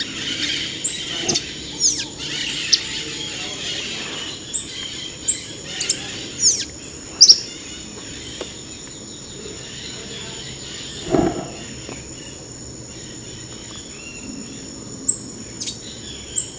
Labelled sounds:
Scaly-breasted Hummingbird (Phaeochroa cuvierii)
- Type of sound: song